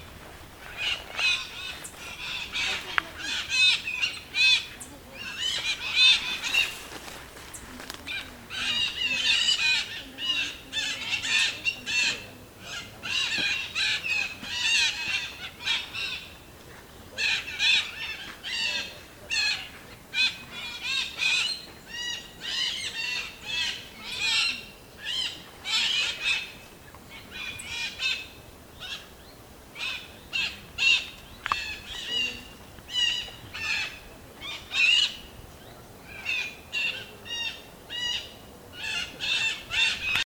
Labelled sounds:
Golden-plumed Parakeet (Leptosittaca branickii)
- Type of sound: song